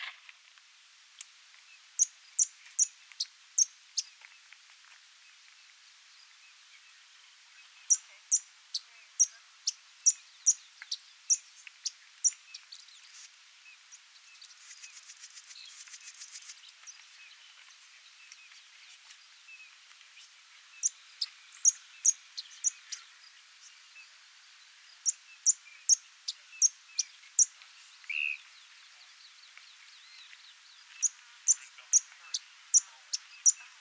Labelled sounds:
White-vented Violetear (Colibri serrirostris)
- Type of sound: call
- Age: adult
- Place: Mucugê, Bahia, Brazil
- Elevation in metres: 950
- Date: 2022-03-25 10:00